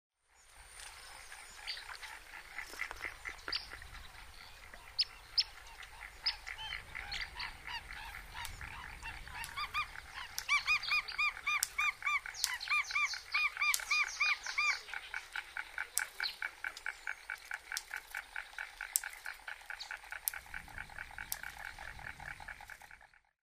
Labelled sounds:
Blue-breasted Bee-eater (Merops variegatus)
- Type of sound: call
- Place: Marsh east of Soroti, Uganda
- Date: 2022-06-14 16:00
- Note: Calls and dry snaps by ticking a large insect (prey) against its perch